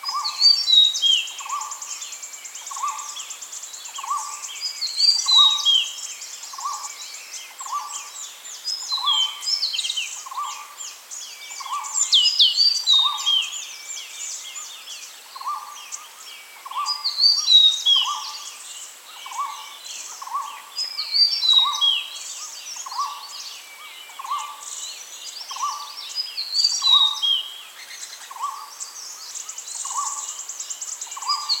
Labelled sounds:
Green-backed Tit (Parus monticolus)
- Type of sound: call
- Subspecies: legendrei
- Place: Mount Lang Bian, Lạc Dương, Lâm Đồng, Vietnam
- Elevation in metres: 1900
- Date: 2018-03-29 11:00
- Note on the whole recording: Small party in open pine forest at 1900m